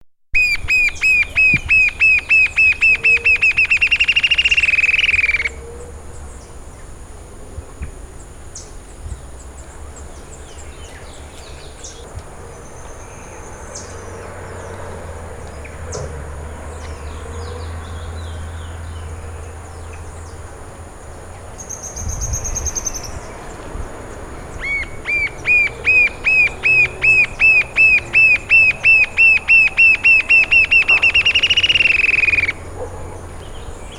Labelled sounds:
Green-tailed Jacamar (Galbula galbula)
- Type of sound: song
- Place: left bank of Rio Uraricuera, just east of BR-174, Roraima, Brazil
- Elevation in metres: 80
- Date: 2017-01-26 07:30